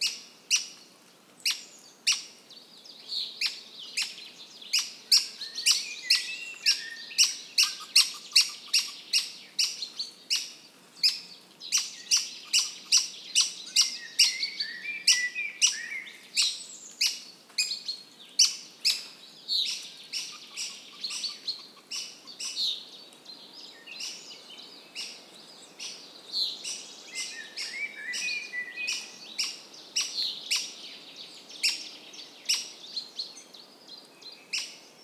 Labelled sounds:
Great Spotted Woodpecker (Dendrocopos major)
- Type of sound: call